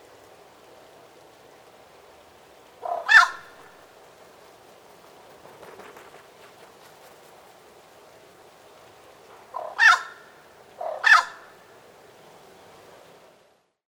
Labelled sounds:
American Crow (Corvus brachyrhynchos)
- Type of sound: call